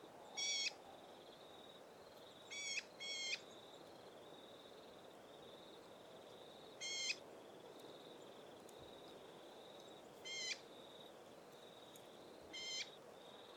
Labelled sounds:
Lazy Cisticola (Cisticola aberrans)
- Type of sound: song
- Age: adult
- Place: Makana Local Municipality (near Makhanda), Western District, Eastern Cape, South Africa
- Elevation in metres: 440
- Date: 2021-07-16 10:00
- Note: Bird making the single call from rank grass near bushes beside a little water furrow early in the morning in mid winter